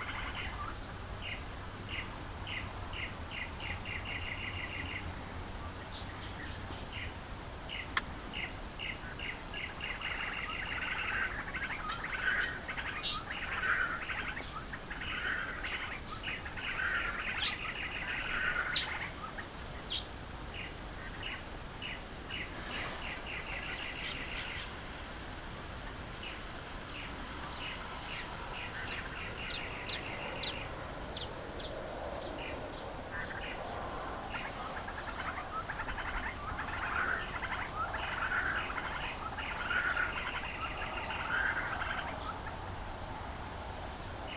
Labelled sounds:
Black Crake (Zapornia flavirostra)
- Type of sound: duet